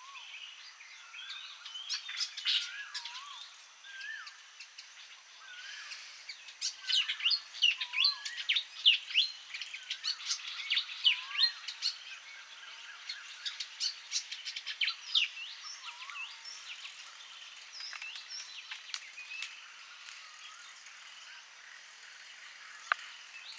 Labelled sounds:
Malaysian Pied Fantail (Rhipidura javanica)